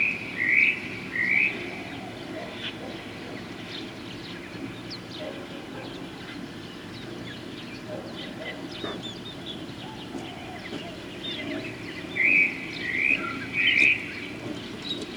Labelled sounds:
Taiwan Scimitar Babbler (Pomatorhinus musicus)
- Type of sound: song
- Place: Nanzhou Township, Taiwan
- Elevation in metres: 10
- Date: 2020-10-04 07:30